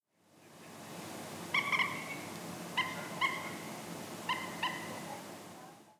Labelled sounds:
Common Moorhen (Gallinula chloropus)
- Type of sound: nocturnal flight call
- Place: Cordes-sur-Ciel, Tarn, Occitanie, France
- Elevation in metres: 280
- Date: 2020-03-27 21:20
- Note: Sounds like regular daytime calls. High-pass filtered (500Hz, 6dB)